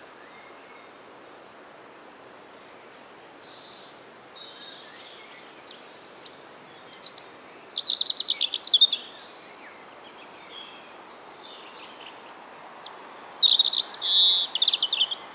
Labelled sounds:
European Robin (Erithacus rubecula)
- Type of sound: song